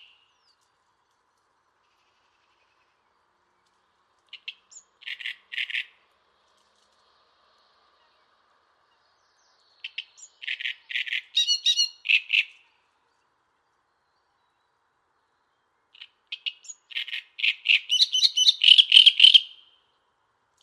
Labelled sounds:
Great Reed Warbler (Acrocephalus arundinaceus)
- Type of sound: song